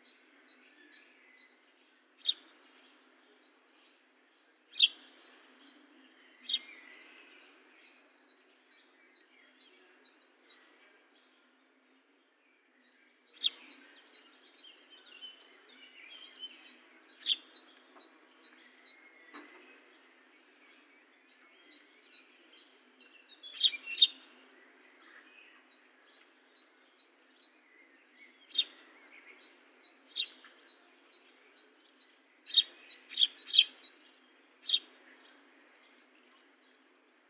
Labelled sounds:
House Sparrow (Passer domesticus)